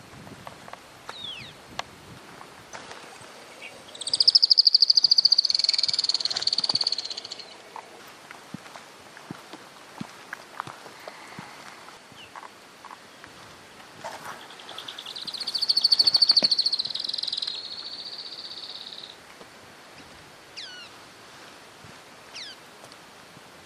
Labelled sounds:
Long-tailed Cinclodes (Cinclodes pabsti)
- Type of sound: call, song
- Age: adult
- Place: Urupema. Pousada Rio dos Touros, Santa Catarina, Brazil
- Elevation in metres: 1400
- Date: 2022-05-12 12:29